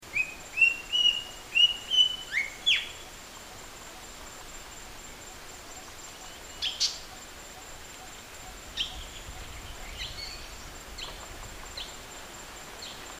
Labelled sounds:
White-browed Fantail (Rhipidura aureola)
- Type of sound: song
- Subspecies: burmanica
- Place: Sorng Rokavorn Community Forest, Oddar Meanchey Province, Cambodia
- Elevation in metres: 60
- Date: 2010-11-23 10:05
- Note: the second half of the cut are vocalisations as the bird flies off